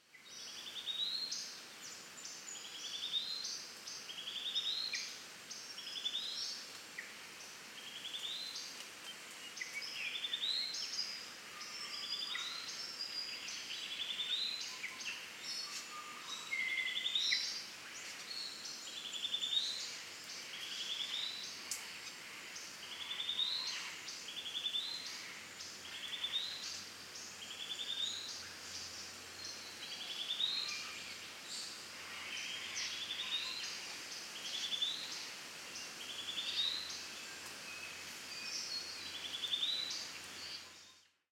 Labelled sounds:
Yellow-breasted Boatbill (Machaerirhynchus flaviventer)
- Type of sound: song
- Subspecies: secundus
- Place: Koah, Queensland, Australia
- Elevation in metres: 420
- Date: 2013-11-05 08:30